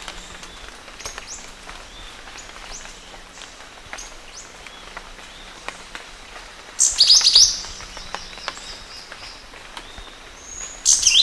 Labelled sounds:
Black-faced Grosbeak (Caryothraustes poliogaster)
- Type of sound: call